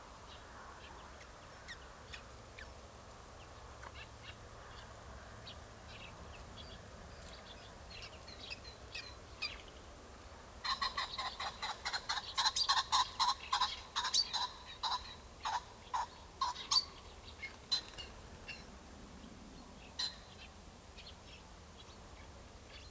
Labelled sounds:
Common Pheasant (Phasianus colchicus)
- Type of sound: call, flight call
- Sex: female, male
- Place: Ryedale District (near West Lutton), North Yorkshire, England, United Kingdom
- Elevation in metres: 100
- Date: 2013-12-17 08:00
- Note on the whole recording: Common pheasant soundscape ... unfiltered ... male pheasant flight call ... quieter and later females call as they walk past the mics ... some automotive noise